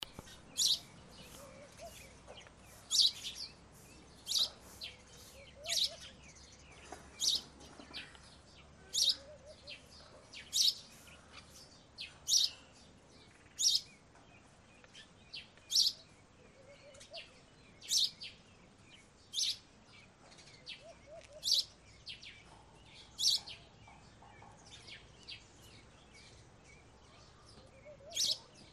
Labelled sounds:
House Sparrow (Passer domesticus)
- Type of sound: call, song
- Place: Bujumbura, Buterere, Bujumbura Mairie, Burundi
- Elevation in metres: 800
- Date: 2013-04-15 07:30